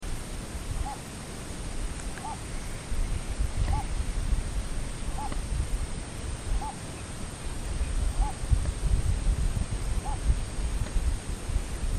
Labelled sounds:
Stripe-backed Bittern (Ixobrychus involucris)
- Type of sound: song
- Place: Banhado do Maçarico region, Rio Grande, Rio Grande do Sul, Brazil
- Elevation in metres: 3
- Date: 2011-12-13 14:00
- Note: After playback; in bullrush patch; distant